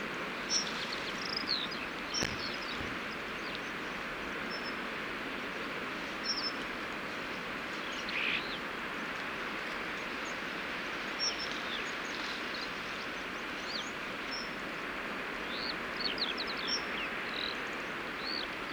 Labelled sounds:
Eurasian Skylark (Alauda arvensis)